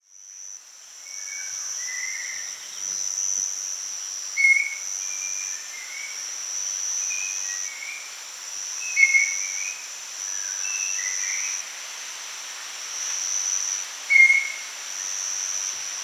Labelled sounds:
Spotted Wood Kingfisher (Actenoides lindsayi)
- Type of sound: song
- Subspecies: lindsayi
- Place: Infanta Road, Laguna, Calabarzon, Philippines
- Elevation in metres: 650
- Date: 2019-06-16 13:00